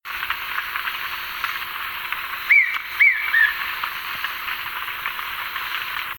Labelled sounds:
Brownish Twistwing (Cnipodectes subbrunneus)
- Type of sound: song
- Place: Kapawi Lodge, 170km SE Puyo, Pastaza Province, Ecuador
- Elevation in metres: 260
- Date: 2001-04-08 08:00